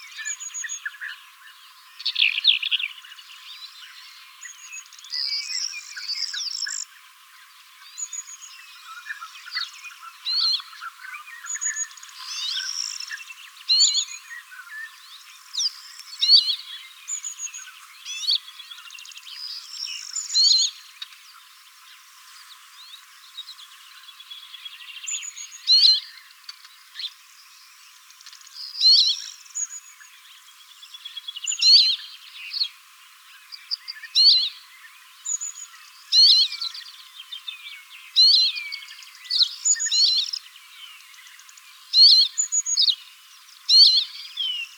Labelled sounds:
Western Black-eared Wheatear (Oenanthe hispanica)
- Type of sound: song